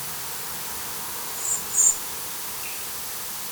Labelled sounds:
Common Blackbird (Turdus merula)
- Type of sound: nocturnal flight call
- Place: Cuenca Alta del Manzanares (near Soto del Real), Madrid, Comunidad de Madrid, Spain
- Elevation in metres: 950
- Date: 2021-10-19 06:30
- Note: Grabación realizada durante la noche en una sesión de Nocmig. Grabadora utilizada: Zoom H4n. Editado con Audacity: No se alteró el audio de forma significativa